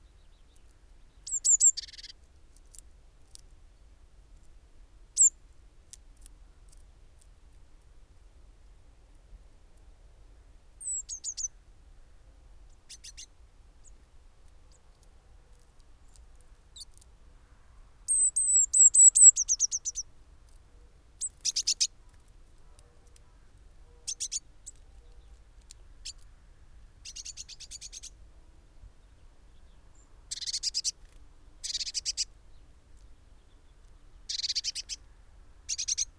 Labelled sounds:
Eurasian Blue Tit (Cyanistes caeruleus)
- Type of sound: call